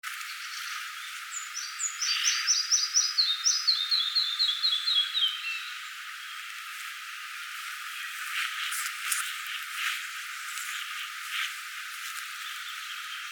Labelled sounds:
Red-breasted Flycatcher (Ficedula parva)
- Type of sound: song
- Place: Cheboksary, gorod Cheboksary, Республика Чувашская - Чувашия, Russian Federation
- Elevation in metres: 190
- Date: 2014-05-30 11:00